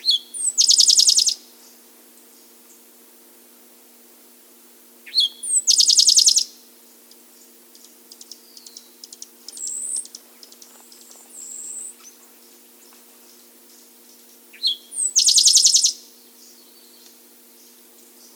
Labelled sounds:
Collared Towhee (Pipilo ocai)